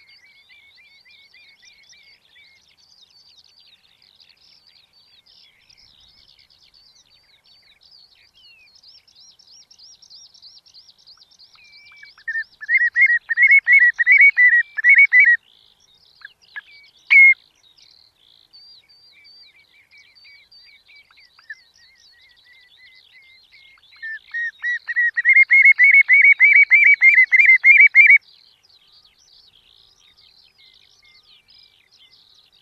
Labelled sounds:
Common Redshank (Tringa totanus)